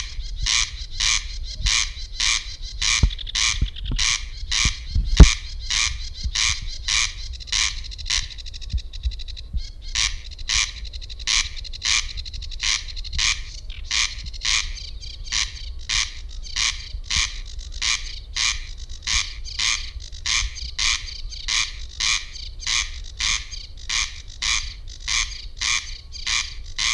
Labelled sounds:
Corn Crake (Crex crex)
- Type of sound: song